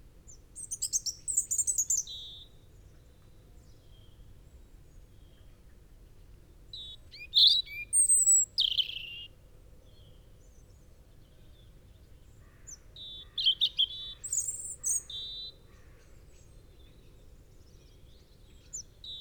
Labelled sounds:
European Robin (Erithacus rubecula)
- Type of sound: song